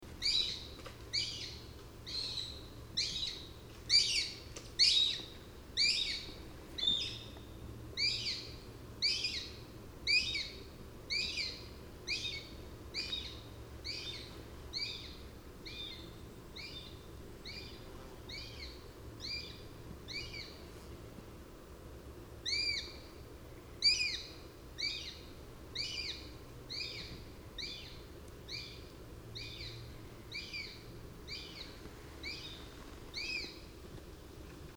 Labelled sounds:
Eurasian Sparrowhawk (Accipiter nisus)
- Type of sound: alarm call
- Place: Nes, Ringsaker, County of Hedmark, Norway
- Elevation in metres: 280
- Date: 2012-08-22
- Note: alarm call near the nest